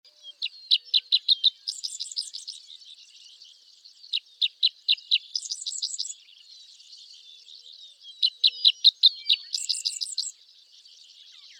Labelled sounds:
Dickcissel (Spiza americana)
- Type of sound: dawn song
- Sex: male
- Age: adult
- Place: Tallgrass Prairie Preserve, Pawhuska, Oklahoma, United States
- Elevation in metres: 300
- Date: 2023-05-08 05:55
- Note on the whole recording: dawn chorus on misty prairie